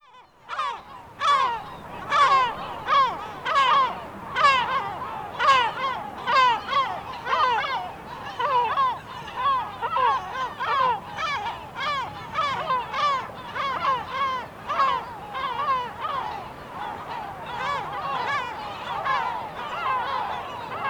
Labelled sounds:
Yellow-legged Gull (Larus michahellis)
- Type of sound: call, flight call
- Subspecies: michahellis
- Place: Marseille, Bouches-du-Rhône, Provence-Alpes-Côte d'Azur, France
- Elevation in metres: 30
- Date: 2015-12-05 12:30
- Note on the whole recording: Territorial birds calling in flight